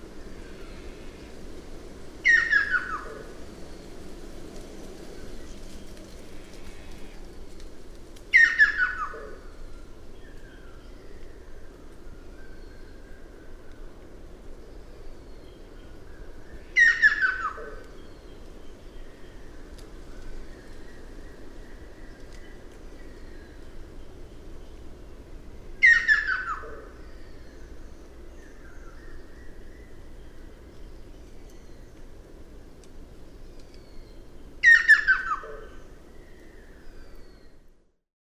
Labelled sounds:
Giant Coua (Coua gigas)
- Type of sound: song